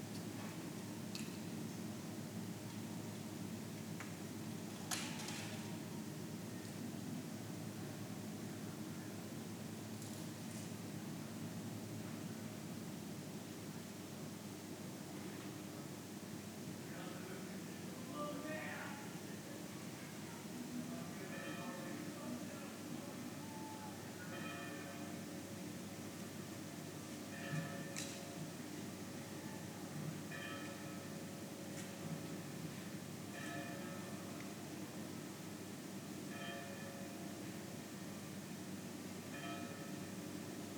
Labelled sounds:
Eurasian Eagle-Owl (Bubo bubo)
- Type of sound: song